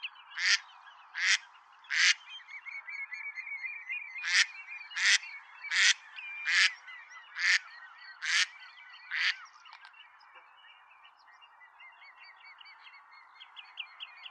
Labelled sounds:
Mallard (Anas platyrhynchos)
- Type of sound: call